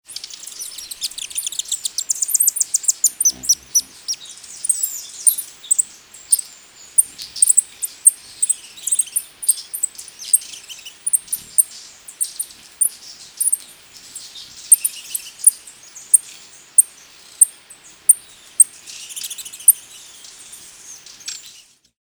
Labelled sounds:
Buff-tailed Coronet (Boissonneaua flavescens)
- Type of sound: song
- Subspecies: tinochlora
- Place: Tandayapa Bird Lodge, Tandayapa Valley, Pichincha, Ecuador
- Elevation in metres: 1750
- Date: 2012-01-29 15:10